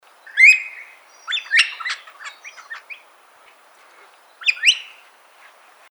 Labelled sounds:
Lesser Vasa Parrot (Coracopsis nigra)
- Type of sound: call
- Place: Andohahela National Park, Manangotsy area, Madagascar
- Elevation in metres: 340
- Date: 2012-11-03